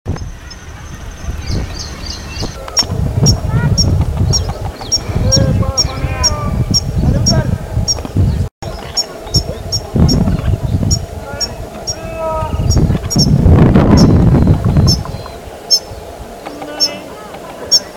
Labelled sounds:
Broad-tailed Grassbird (Schoenicola platyurus)
- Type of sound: call, drumming
- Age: juvenile
- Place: Pune, India
- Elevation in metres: 1300
- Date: 2015-09-12 14:30
- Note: The Sub-adult calls for a long time having kill in beak